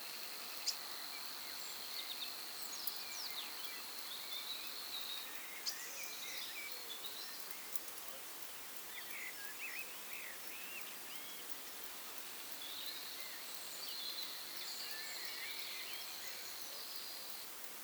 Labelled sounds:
Savi's Warbler (Locustella luscinioides)